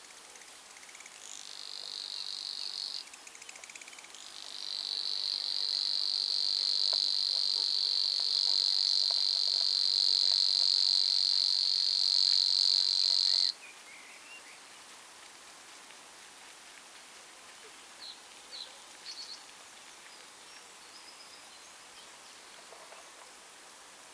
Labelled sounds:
Savi's Warbler (Locustella luscinioides)